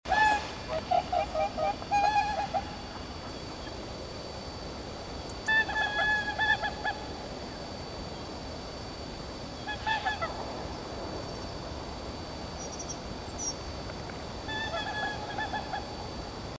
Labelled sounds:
Whooper Swan (Cygnus cygnus)
- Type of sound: call
- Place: dune lake south of Ganzenhoek, Meijendel, Zuid-Holland, Netherlands
- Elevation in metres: 10
- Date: 2003-11-10
- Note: Formerly Mystery recording 877